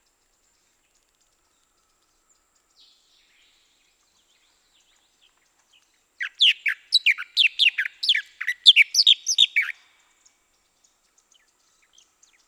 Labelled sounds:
Bahama Mockingbird (Mimus gundlachii)
- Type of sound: song